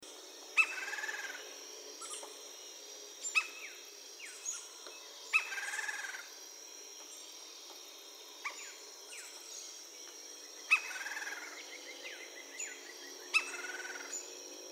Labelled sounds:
Crimson-crested Woodpecker (Campephilus melanoleucos)
- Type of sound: call
- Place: Silves, Amazonas, Brazil
- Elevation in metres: 30
- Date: 2013-07-13 09:00